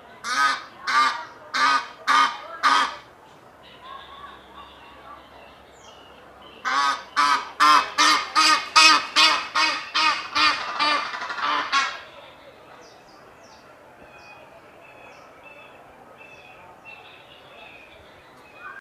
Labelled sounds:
Egyptian Goose (Alopochen aegyptiaca)
- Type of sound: call